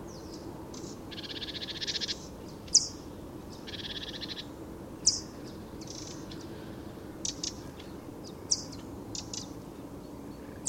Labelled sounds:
Zitting Cisticola (Cisticola juncidis)
- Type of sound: call